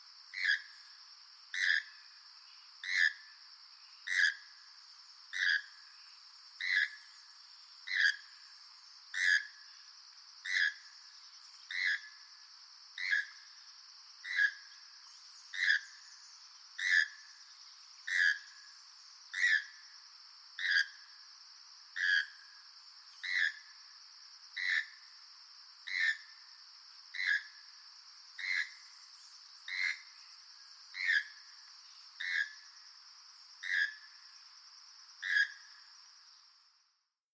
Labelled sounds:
Choco Toucan (Ramphastos brevis)
- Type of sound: song
- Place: Un Poco del Choco, Pichincha, Ecuador
- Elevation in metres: 1700
- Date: 2015-02-09 08:30